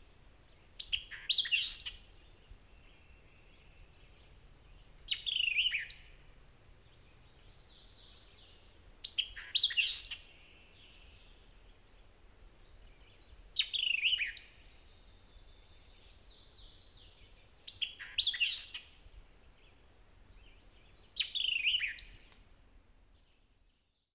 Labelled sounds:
White-eyed Vireo (Vireo griseus)
- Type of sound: song